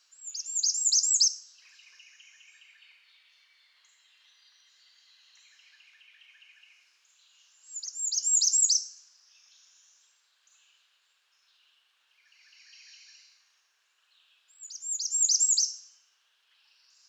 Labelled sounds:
American Redstart (Setophaga ruticilla)
- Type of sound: song